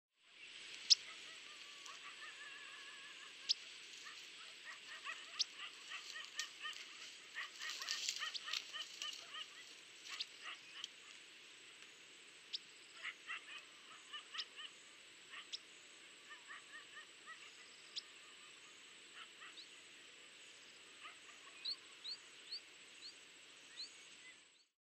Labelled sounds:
Red-billed Firefinch (Lagonosticta senegala)
- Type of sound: call
- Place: Gibe gorge area, Ethiopia
- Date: 2015-12-19 17:00